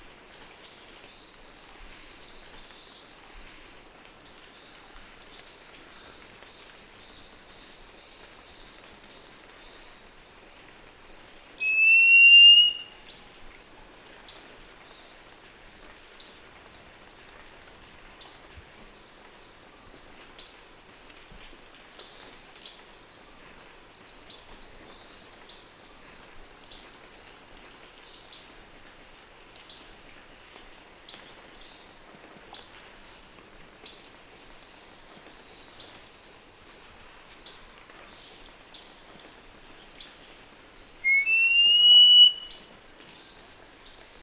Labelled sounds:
Crested Eagle (Morphnus guianensis)
- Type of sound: call